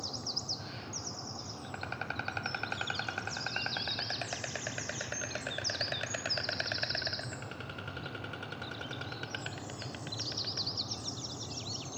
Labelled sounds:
White Stork (Ciconia ciconia)
- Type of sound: song
- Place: Peupleraie colonie de cigognes (near Saint-Pierre-du-Jonquet), Calvados, Normandy, France
- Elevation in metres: 0
- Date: 2024-04-08 08:27